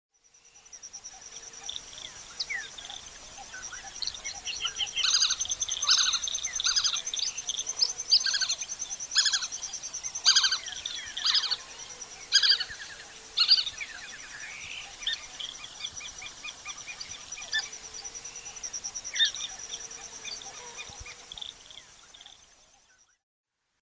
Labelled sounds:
Yellow-billed Tern (Sternula superciliaris)
- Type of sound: call
- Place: Establecimiento El Dorado (Ruta 1 al sur de Cayastá), Departamento Garay, provincia de Santa Fe, Argentina
- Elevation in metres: 1
- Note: In flight, feeding